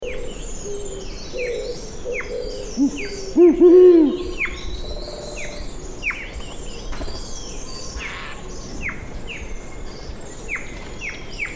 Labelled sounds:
Brown Wood Owl (Strix leptogrammica)
- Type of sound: call
- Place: Kilbury, India
- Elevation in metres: 1900
- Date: 2019-03-21 07:00